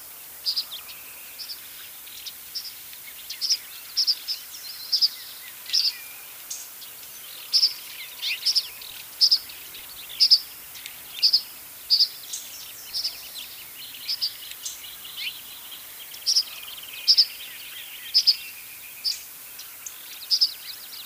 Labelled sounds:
Tree Swallow (Tachycineta bicolor)
- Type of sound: flight call